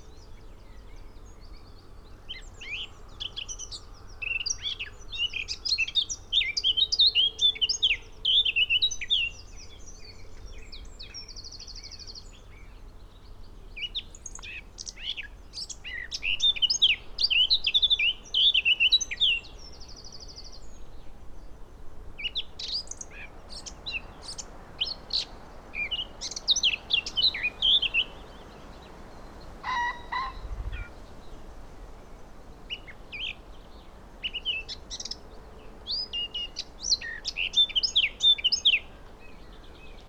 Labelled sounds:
Eurasian Blackcap (Sylvia atricapilla)
- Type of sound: song